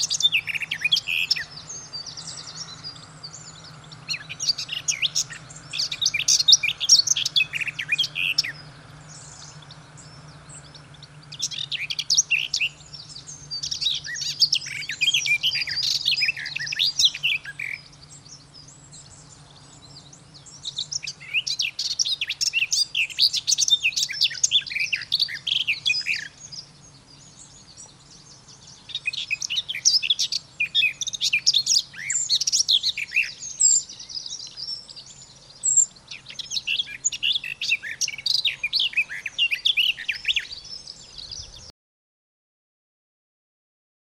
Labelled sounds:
Garden Warbler (Sylvia borin)
- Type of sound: song